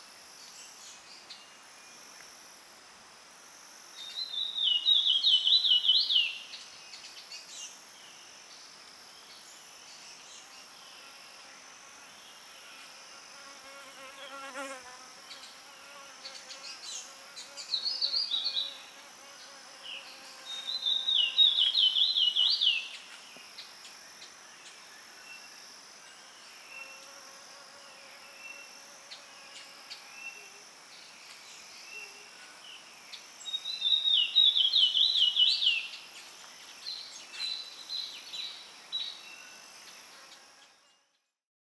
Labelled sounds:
Green-fronted White-eye (Zosterops minor)
- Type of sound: song